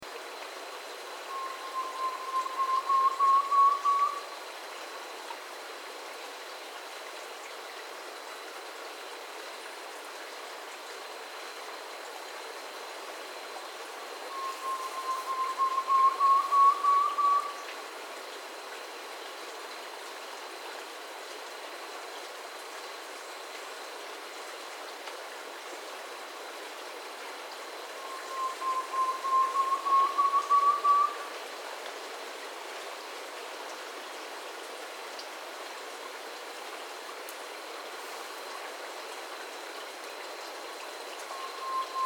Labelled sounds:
Tepui Antpitta (Myrmothera simplex)
- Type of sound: song
- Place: La Escalera, Sierra de Lema, Bolívar, Venezuela
- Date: 2007-01-03 08:25